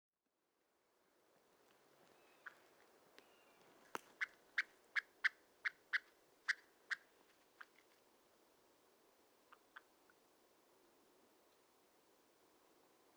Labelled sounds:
European Nightjar (Caprimulgus europaeus)
- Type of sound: alarm call, call, song
- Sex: male
- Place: Mohemmet, Skallhult, Brevik Västergötland, Sweden
- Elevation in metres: 200
- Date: 2017-07-10 22:18